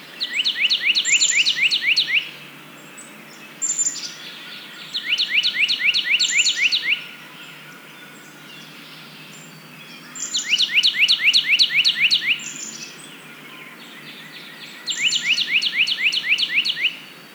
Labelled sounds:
Carolina Wren (Thryothorus ludovicianus)
- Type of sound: song